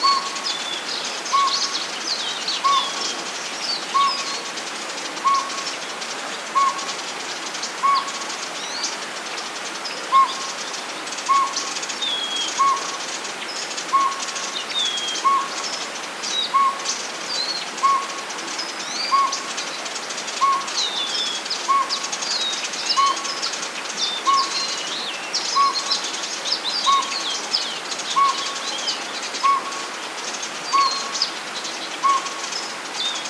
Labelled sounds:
Northern Pygmy Owl (Glaucidium californicum)
- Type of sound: song